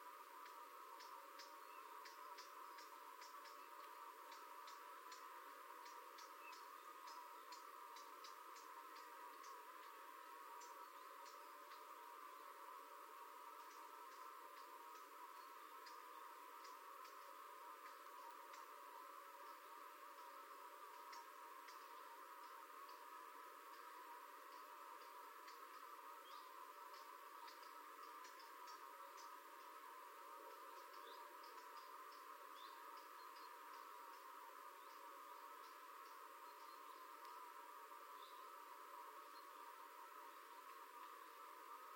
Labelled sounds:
Eurasian Blackcap (Sylvia atricapilla)